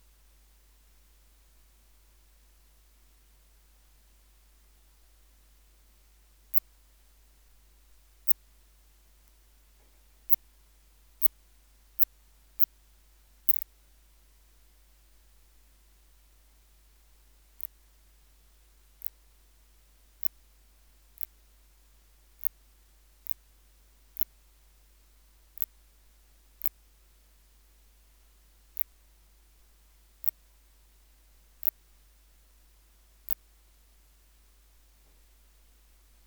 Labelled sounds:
Mediterranean Katydid (Phaneroptera nana)
- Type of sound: ? calling song